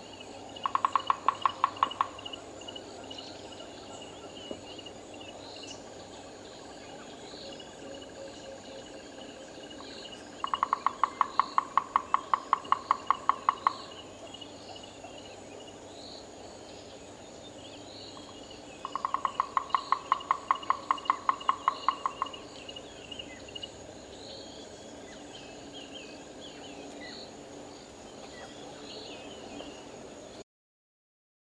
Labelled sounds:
Bearded Woodpecker (Chloropicus namaquus)
- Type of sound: drumming